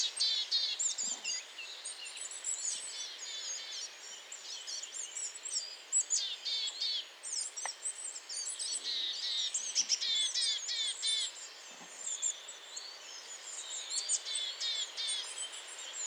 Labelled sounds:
Willow Tit (Poecile montanus)
- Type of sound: alarm call, call, various calls
- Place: Longchaumois, Jura, Bourgogne Franche-Comté, France
- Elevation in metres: 1400
- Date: 2018-06-27 06:30